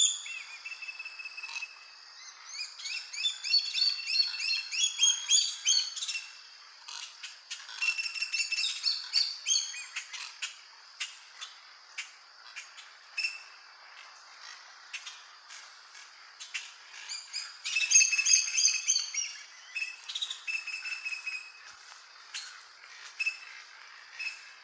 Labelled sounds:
Common Black Hawk (Buteogallus anthracinus)
- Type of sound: song